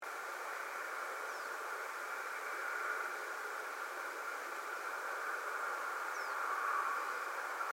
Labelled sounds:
Common Reed Bunting (Emberiza schoeniclus)
- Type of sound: flight call
- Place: Lunel, Hérault, Occitanie, France
- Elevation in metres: 10
- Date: 2020-11-05 08:16